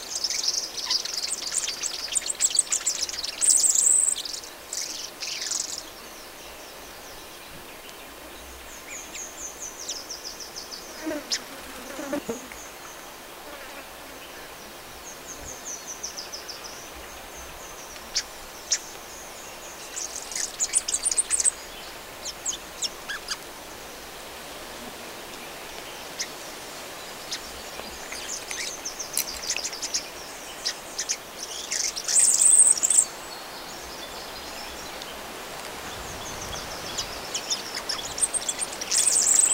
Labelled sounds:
Sakalava Weaver (Ploceus sakalava)